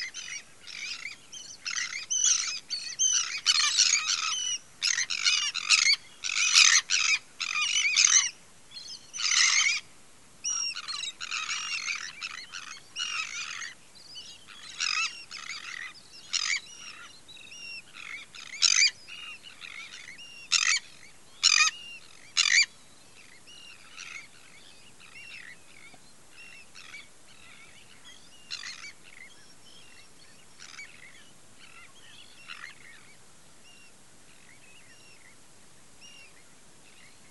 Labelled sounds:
Sandwich Tern (Thalasseus sandvicensis)
- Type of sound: nocturnal flight call